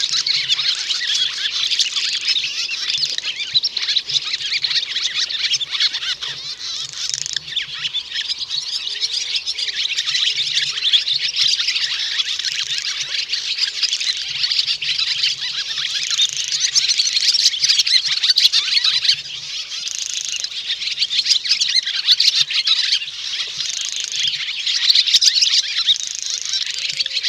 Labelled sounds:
Barn Swallow (Hirundo rustica)